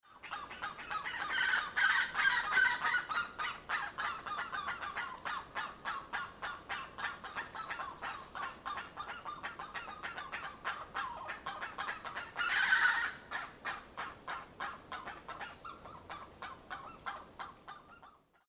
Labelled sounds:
Andean Guan (Penelope montagnii)
- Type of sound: alarm call
- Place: Merida, Pico Humboldt trail, Venezuela
- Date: 2007-07-30